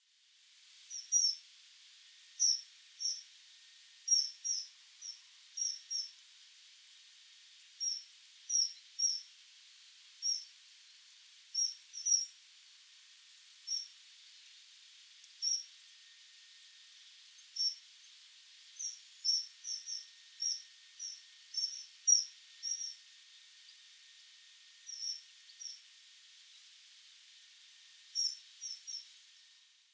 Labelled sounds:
Dunnock (Prunella modularis)
- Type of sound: call
- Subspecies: occidentalis
- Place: Malvern, Worcestershire, England, United Kingdom
- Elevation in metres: 60
- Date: 2021-12-26 15:45